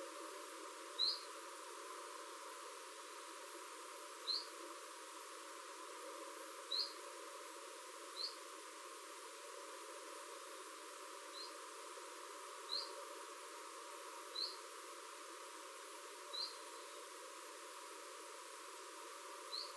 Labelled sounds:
Common Chiffchaff (Phylloscopus collybita)
- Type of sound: call